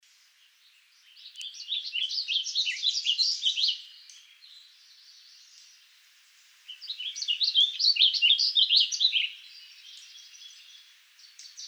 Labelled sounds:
Warbling Vireo (Vireo gilvus)
- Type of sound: song
- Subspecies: swainsoni
- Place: Morfee Mountain, near Mackenzie, British Columbia, Canada
- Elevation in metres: 1000
- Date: 2014-06-21 12:06
- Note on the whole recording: singing (energetically) from high in balsam poplar